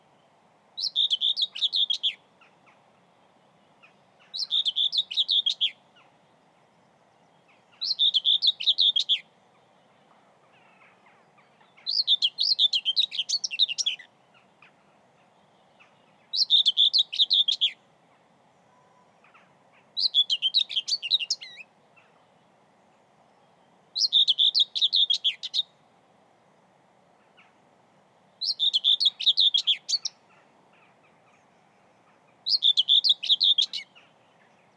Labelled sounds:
Common Whitethroat (Curruca communis)
- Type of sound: song
- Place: Baggböle, Umeå, Västerbottens län, Sweden
- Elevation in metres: 10
- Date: 2017-07-09 07:00